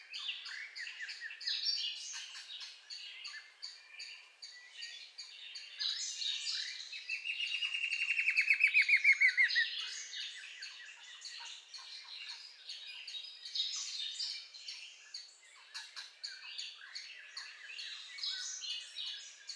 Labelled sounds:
Ivory-billed Woodcreeper (Xiphorhynchus flavigaster)
- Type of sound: song